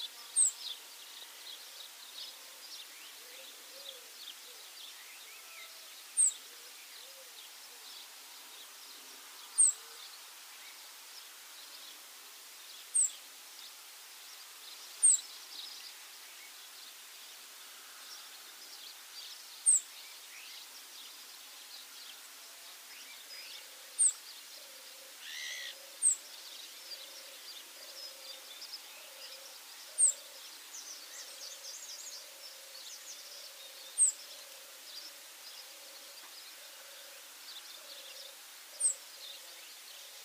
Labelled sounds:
Rock Bunting (Emberiza cia)
- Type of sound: alarm call